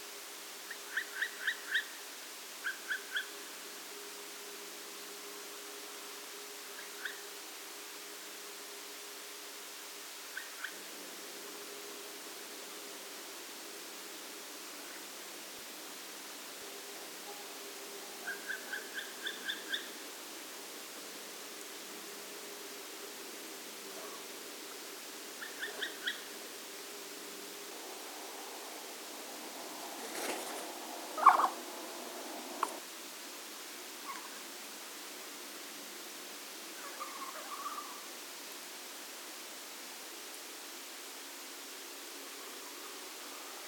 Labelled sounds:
Northern Hawk-Owl (Surnia ulula)